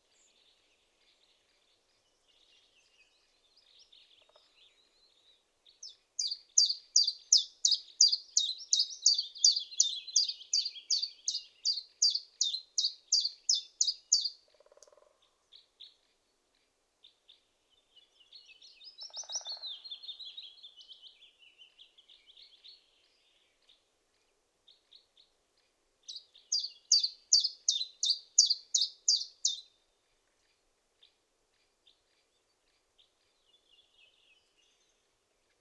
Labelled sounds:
Common Chiffchaff (Phylloscopus collybita)
- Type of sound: song